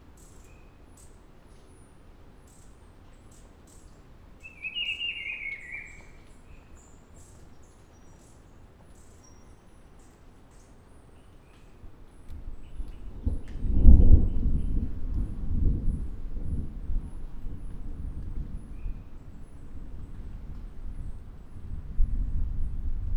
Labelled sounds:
Black-billed Peppershrike (Cyclarhis nigrirostris)
- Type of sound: song